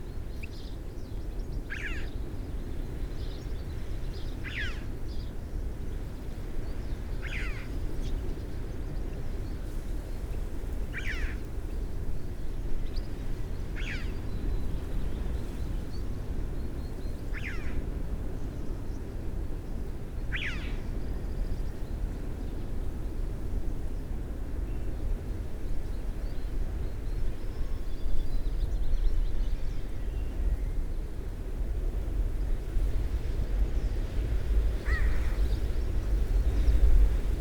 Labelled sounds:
Red-billed Chough (Pyrrhocorax pyrrhocorax)